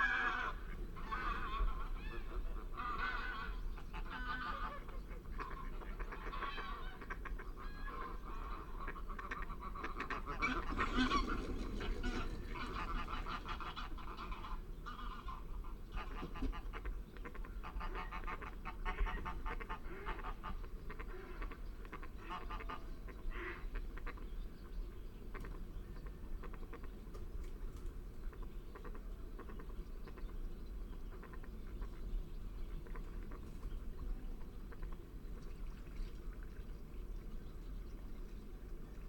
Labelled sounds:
Greylag Goose (Anser anser)